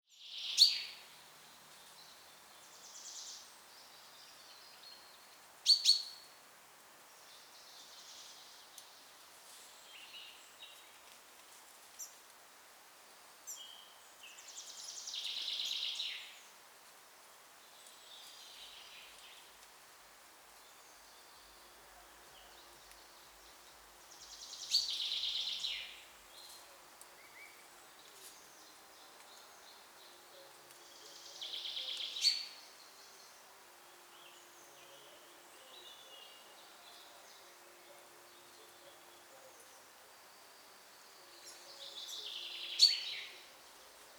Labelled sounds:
Common Chaffinch (Fringilla coelebs)
- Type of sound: call
- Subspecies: transcaspia
- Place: Tovidarreh, Mazandaran Province, Iran
- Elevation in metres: 1400
- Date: 2022-04-20 10:00